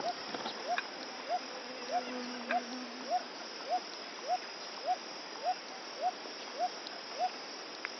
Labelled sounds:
Plain-breasted Ground Dove (Columbina minuta)
- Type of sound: subsong
- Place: South of Palermo, Bolivia
- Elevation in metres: 190
- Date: 2021-05-09 07:33
- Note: in serrado, scattered trees. this species is rare to uncommon here